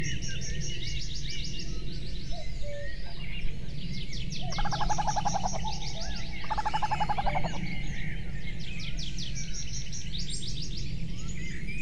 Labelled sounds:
Common Cuckoo (Cuculus canorus)
- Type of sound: call, song
- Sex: male, uncertain
- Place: Bishops Wood, near Chipnall, Shropshire/Staffordshire, England, United Kingdom
- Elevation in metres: 140
- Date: 2022-06-12 03:30
- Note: Unusual song/call variant from a perched cuckoo (sex unknown) and male song variant. Two males in vicinity